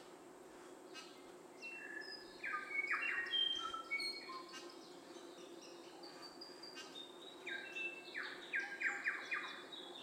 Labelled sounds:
New Zealand Bellbird (Anthornis melanura)
- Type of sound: song